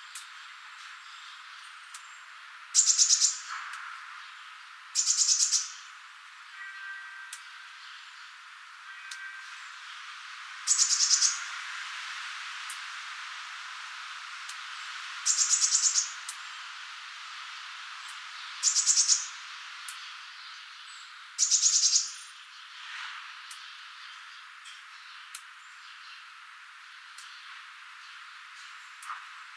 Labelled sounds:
Eurasian Blue Tit (Cyanistes caeruleus)
- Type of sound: 'alarm angry'